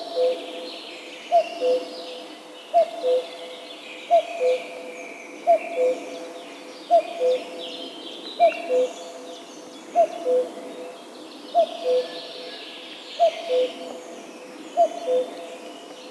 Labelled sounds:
Common Cuckoo (Cuculus canorus)
- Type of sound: song